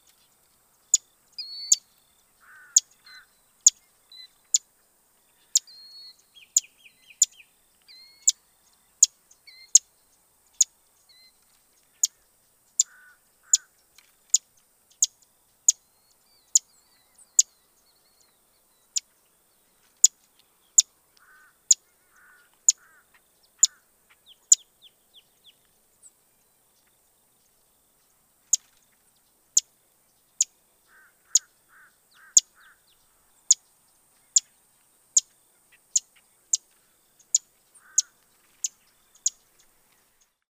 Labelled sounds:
Palm Warbler (Setophaga palmarum)
- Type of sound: call